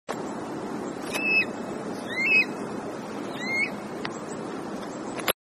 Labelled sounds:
Black Eagle (Ictinaetus malaiensis)
- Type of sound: song
- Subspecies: malaiensis
- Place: Renai Township, Nantou County, Taiwan
- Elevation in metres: 2200
- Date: 2012-08-30 10:30